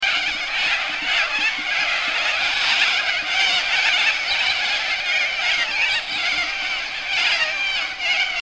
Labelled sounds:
Little Corella (Cacatua sanguinea)
- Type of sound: call
- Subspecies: gymnopis
- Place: Maffra, Victoria, Australia
- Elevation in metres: 20
- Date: 2016-06-07 08:00
- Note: A large flock of birds flying over a wetland